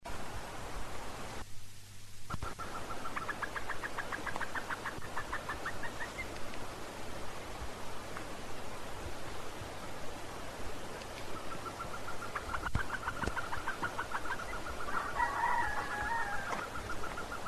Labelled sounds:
Pacific Pygmy Owl (Glaucidium peruanum)
- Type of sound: call, song
- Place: El Molino, Maranon Valley, Peru
- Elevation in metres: 3260
- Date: 2006-06-27 05:00